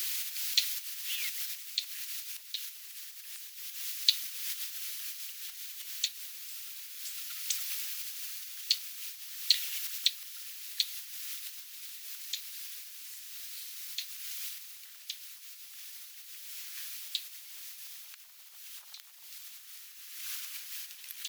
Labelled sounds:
Black-hooded Sierra Finch (Phrygilus atriceps)
- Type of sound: call